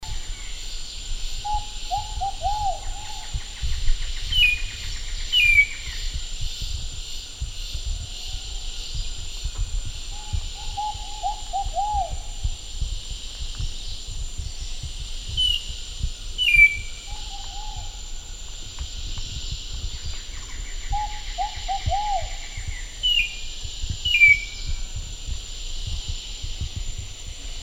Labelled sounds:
Chestnut-backed Antbird (Poliocrania exsul)
- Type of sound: call
- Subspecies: occidentalis
- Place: El Chorogo, Puerto Armuelles, Chiriquí, Panama
- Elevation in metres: 550
- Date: 2014-03-03 07:00